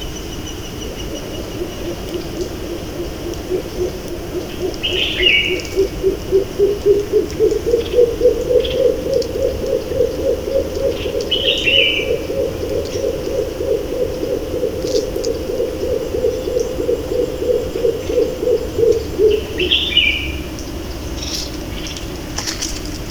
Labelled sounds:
Speckled Pigeon (Columba guinea)